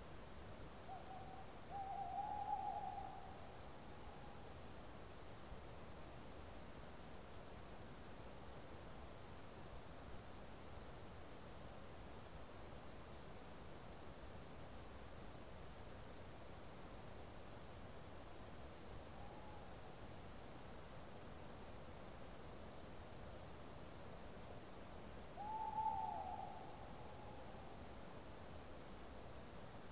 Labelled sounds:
Tawny Owl (Strix aluco)
- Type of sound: song